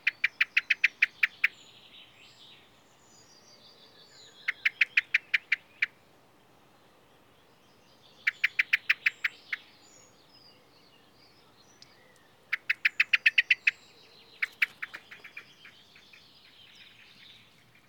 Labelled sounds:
Common Blackbird (Turdus merula)
- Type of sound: alarm call